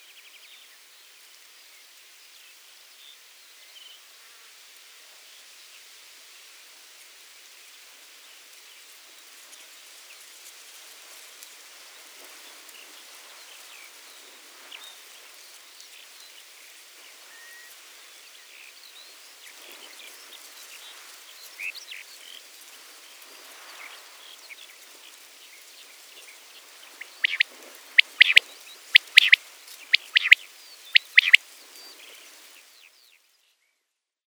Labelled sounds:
Common Quail (Coturnix coturnix)
- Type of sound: song